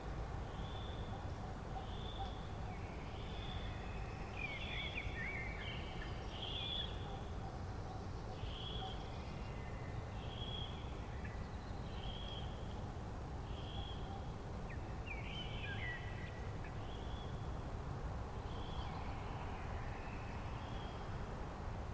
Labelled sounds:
Water Rail (Rallus aquaticus)
- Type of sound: call, nocturnal flight call
- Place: Irun, Gipuzkoa, Euskadi, Spain
- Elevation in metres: 10
- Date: 2021-05-10 04:20
- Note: There is a passing bird that I can't recognise. I think that there are tow local blackbirds and a black redstart, but I don't know what is the other. Any idea?